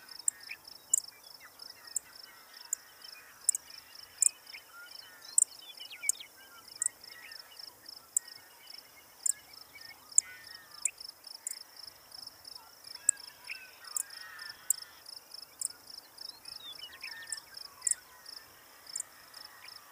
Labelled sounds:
Grasshopper Sparrow (Ammodramus savannarum)